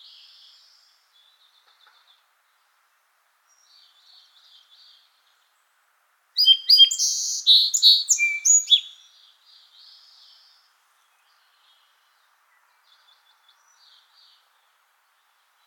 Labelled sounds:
Song Sparrow (Melospiza melodia)
- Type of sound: song